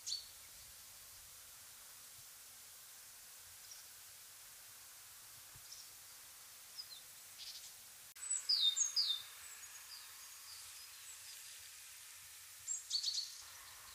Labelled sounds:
Great Tit (Parus major)